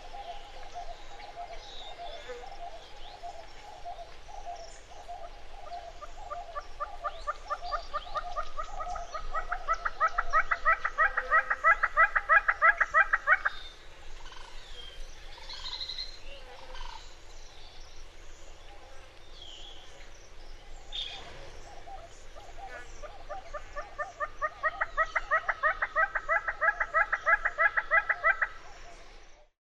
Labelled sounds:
Northern Red-billed Hornbill (Tockus erythrorhynchus)